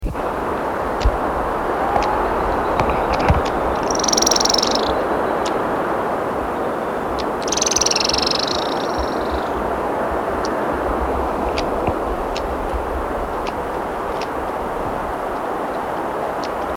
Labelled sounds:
White-browed Tit-Spinetail (Leptasthenura xenothorax)
- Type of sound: call, song
- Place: Mantanay, Cusco, Peru
- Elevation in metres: 4050
- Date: 2003-07-12 08:00